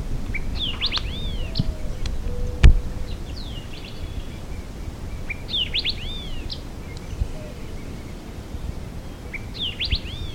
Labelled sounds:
White-eyed Vireo (Vireo griseus)
- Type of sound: song